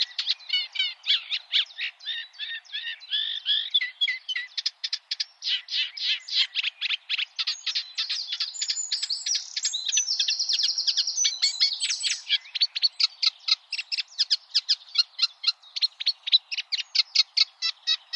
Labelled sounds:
Eurasian Reed Warbler (Acrocephalus scirpaceus)
- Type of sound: song